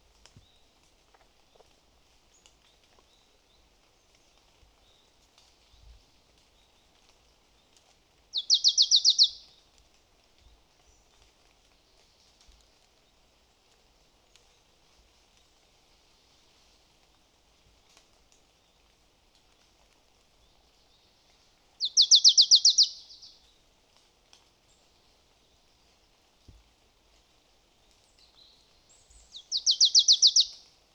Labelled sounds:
Marsh Tit (Poecile palustris)
- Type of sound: song